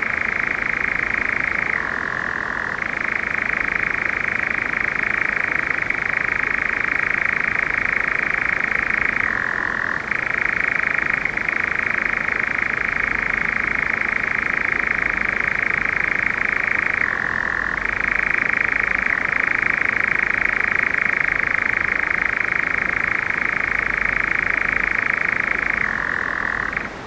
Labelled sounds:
European Nightjar (Caprimulgus europaeus)
- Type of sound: song